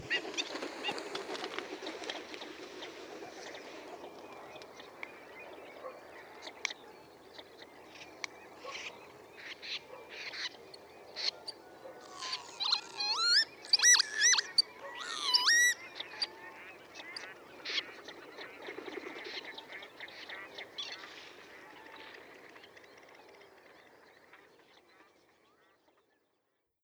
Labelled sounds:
Northern Lapwing (Vanellus vanellus)
- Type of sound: call
- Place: Arrondissement des Sables-d'Olonne (near Notre-Dame-de-Monts), Vendée, Pays de la Loire, Lim01, France
- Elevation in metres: 0
- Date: 2021-04-04 06:53